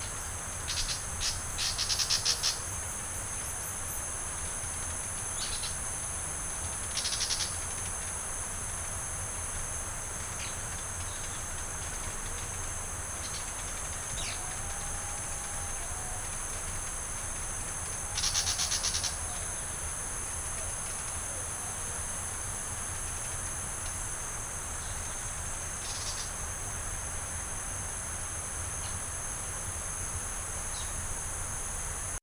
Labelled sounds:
Bay Wren (Cantorchilus nigricapillus)